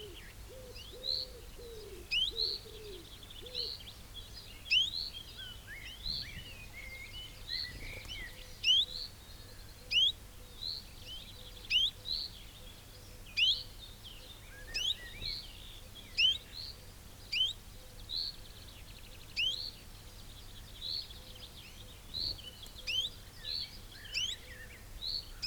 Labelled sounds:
Common Chiffchaff (Phylloscopus collybita)